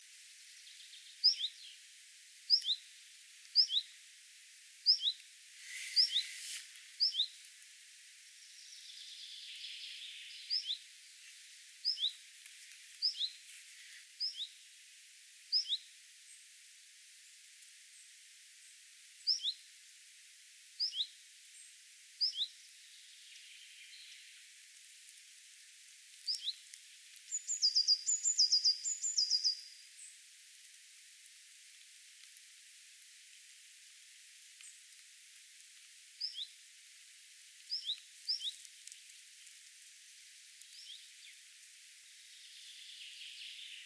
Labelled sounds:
Common Chiffchaff (Phylloscopus collybita)
- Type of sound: call
- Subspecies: collybita
- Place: Waldeck-Frankenberg (near Edertal), Kassel, Hessen, Germany
- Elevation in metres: 20
- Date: 2013-05-03 14:30
- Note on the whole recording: double-syllable, so-called "Pia - call" of Common Chiffchaff heard bird between 11:00 and 15:00 (my time of leaving the area), when it was near my place it was constantly calling the way you can hear on the recording; shortly could watch it with binoculars: - typical short primary projection of a Chiffchaff - no marks on wings - superciliar seemed a little bit more conspicious and clear than I 've been used to from "average" Chiffchaffs - plumage shade more likely cold-dusty greyish-brown, yellowish-greenish shades seemed reduced constantly moved in the upper half of high trees, prevered tree crowns, liked Flycatcher-behaviour Habitat: mature trees at the side of a small meadow surrounded by the very natural beech forests of National Park Kellerwald-Edersee Recording: just cut out some parts with no calls or cell phone disturbance etc., but you can hear typical sequences of rhythm; high-pass-filtered and noise-reduced